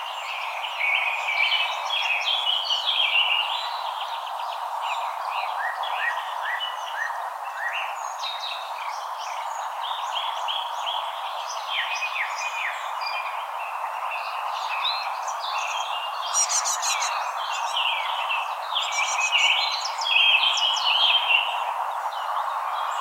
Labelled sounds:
Great Tit (Parus major)
- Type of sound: call